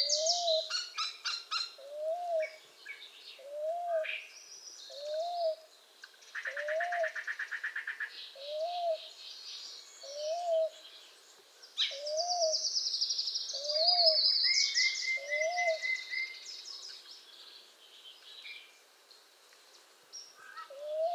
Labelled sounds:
Common Ground Dove (Columbina passerina)
- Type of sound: song